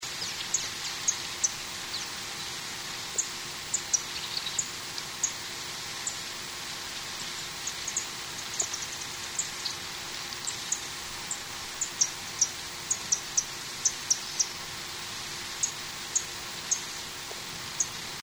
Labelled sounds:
Tumbes Sparrow (Rhynchospiza stolzmanni)
- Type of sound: call, contact calls
- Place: Peru Piura: Naupés, Peru
- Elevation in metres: 250
- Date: 1983-08-29